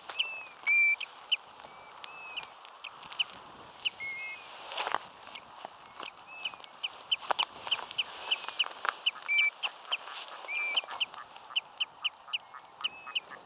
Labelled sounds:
European Golden Plover (Pluvialis apricaria)